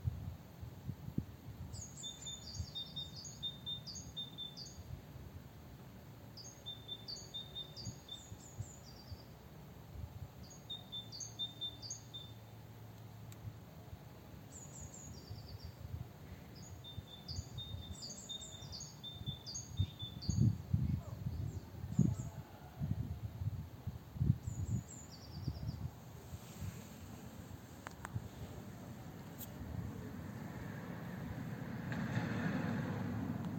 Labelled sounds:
Great Tit (Parus major)
- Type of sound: song